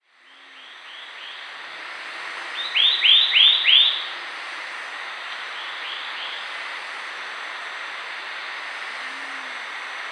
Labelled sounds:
Pale-blue Monarch (Hypothymis puella)
- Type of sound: call, song
- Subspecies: puella
- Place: Bogani Nani Wartabone, Tambun Maleo Sanctuary, Dumoga Timur, Bolaang Mongondow Regency, North Sulawesi, Indonesia
- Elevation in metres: 130
- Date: 2023-07-29 17:09